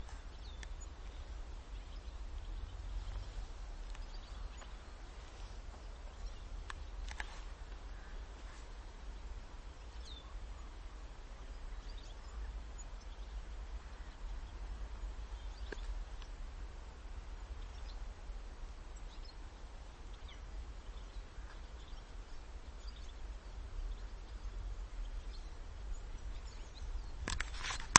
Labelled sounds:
European Goldfinch (Carduelis carduelis)
- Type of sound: call
- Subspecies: carduelis
- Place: Gmina Kęty (near Kęty), Powiat oświęcimski, Małopolskie, Poland
- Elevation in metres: 280
- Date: 2021-02-16 14:15